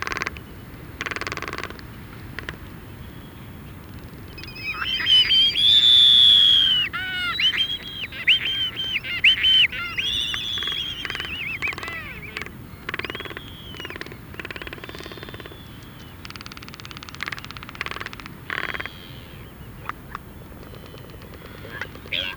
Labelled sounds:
Black-footed Albatross (Phoebastria nigripes)
- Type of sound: call